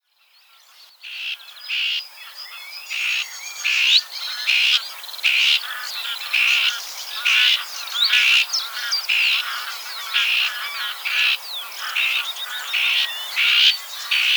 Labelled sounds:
Common Whitethroat (Curruca communis)
- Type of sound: alarm call
- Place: Aerdt, Rijnwaarden, Gelderland, Netherlands
- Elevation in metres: 10
- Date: 2019-04-29 08:39